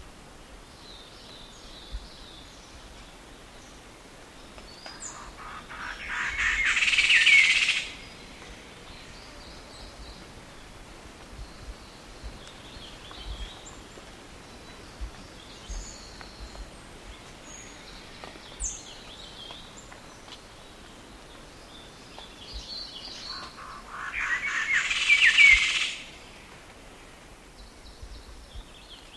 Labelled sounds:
Malia (Malia grata)
- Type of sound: call